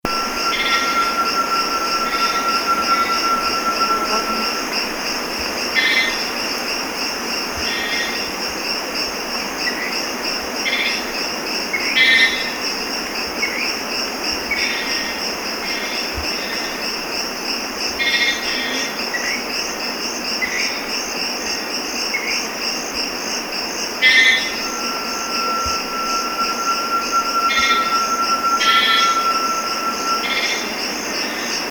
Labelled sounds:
Brazilian Tinamou (Crypturellus strigulosus)
- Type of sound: canto
- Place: Zona Rural, Parecis-RO, Rondônia, Brazil
- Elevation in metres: 325
- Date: 2013-11-27 14:45
- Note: habitat:Transição (amaz./cerr.); recorder:Sony; microphone:Sennheiser ME-066; volume setting:automático; weather:Ensolarado